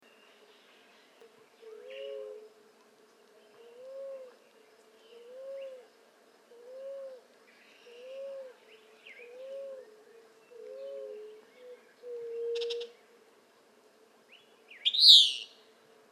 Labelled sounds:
Common Ground Dove (Columbina passerina)
- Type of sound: song
- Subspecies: pallescens
- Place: Cañón Cieneguilla, Alamos, Sonora, MX, Mexico
- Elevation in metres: 500
- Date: 2019-07-25 07:09